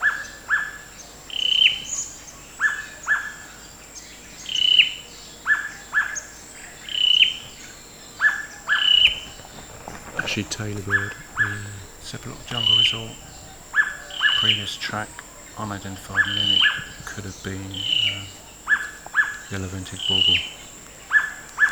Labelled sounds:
Ashy Tailorbird (Orthotomus ruficeps)
- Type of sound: song